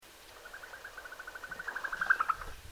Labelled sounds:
Common Cuckoo (Cuculus canorus)
- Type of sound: call
- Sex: female
- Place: Meadows near John village (łąki koło Janówka) II, Poland
- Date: 2012-05-10 21:28